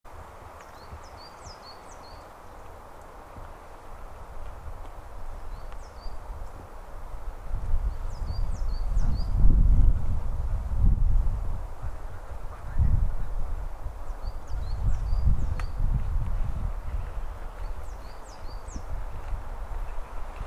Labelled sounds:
Coal Tit (Periparus ater)
- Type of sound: song
- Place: refugio de la serpiente, estepa, Sevilla, Andalucía, Spain
- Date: 2015-01-10
- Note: Winter song. Mountains with forest of Pinus Alepensis. Canto en invierno. Montes con bosque de Pinus Alepensis